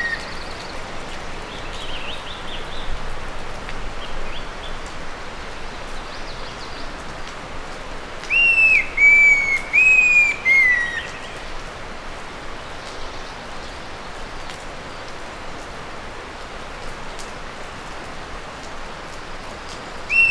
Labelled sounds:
Chinese Babax (Pterorhinus lanceolatus)
- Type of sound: song